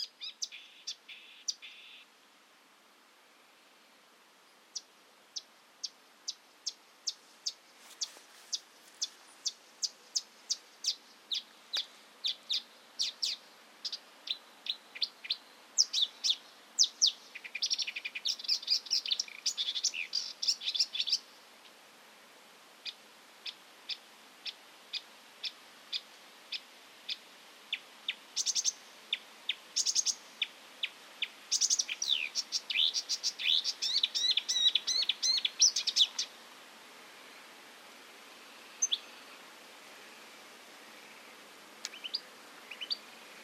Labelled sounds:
Marsh Warbler (Acrocephalus palustris)
- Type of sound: song